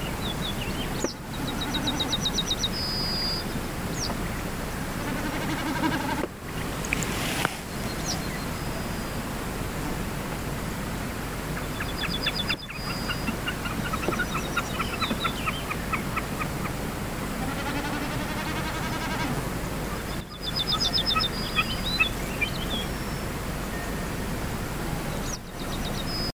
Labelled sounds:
Common Snipe (Gallinago gallinago)